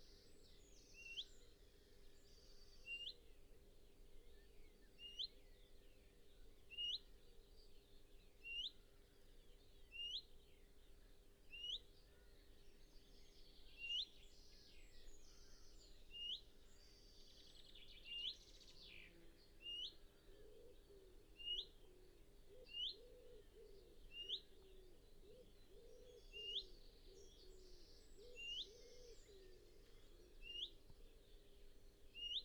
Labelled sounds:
Willow Warbler (Phylloscopus trochilus)